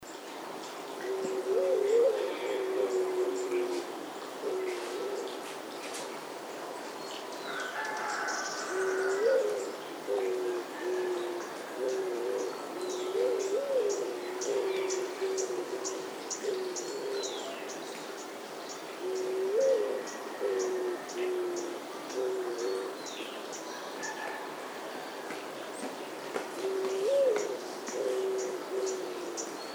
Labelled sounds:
Eared Dove (Zenaida auriculata)
- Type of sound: song
- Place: Puembo, Distrito Metropolitano de Quito, Pichincha, Ecuador
- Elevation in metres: 2500
- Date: 2016-02-12 16:00
- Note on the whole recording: Natural songs from at least two birds perched about 5m up in Araucaria trees on hotel grounds